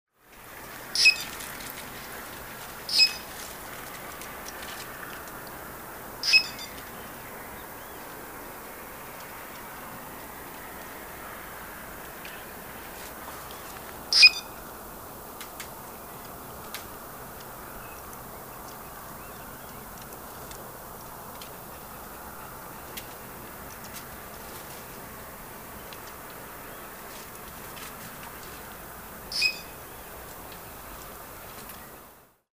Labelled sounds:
Green Jay (Cyanocorax luxuosus)
- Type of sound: call
- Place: Bentsen-Rio Grande SP, Texas, United States
- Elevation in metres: 40
- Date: 2016-12-20 07:54